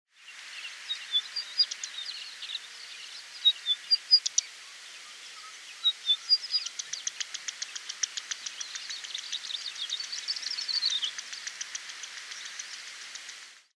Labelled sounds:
Cloud Cisticola (Cisticola textrix)
- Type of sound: song
- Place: South of Swellendam, Western Cape, South Africa
- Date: 2017-09-27 12:00